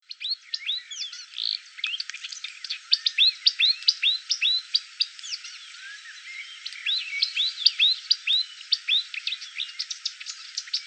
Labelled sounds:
Marsh Warbler (Acrocephalus palustris)
- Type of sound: song
- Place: Eriskircher Ried Friedrichshafen, Germany
- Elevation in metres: 400
- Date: 2013-06-09 13:00